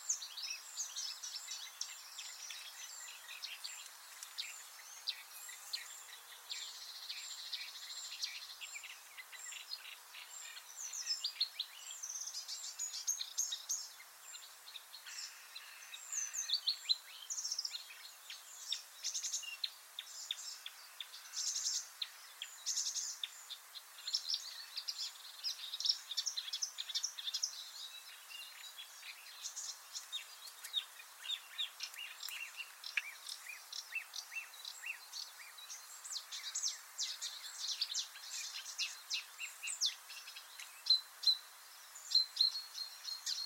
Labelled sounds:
Marsh Warbler (Acrocephalus palustris)